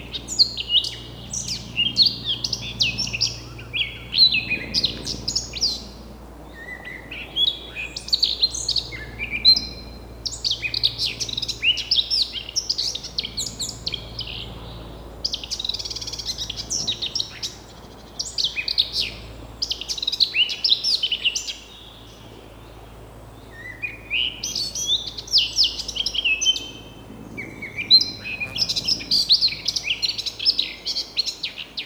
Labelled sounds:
Eurasian Blackcap (Sylvia atricapilla)
- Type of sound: song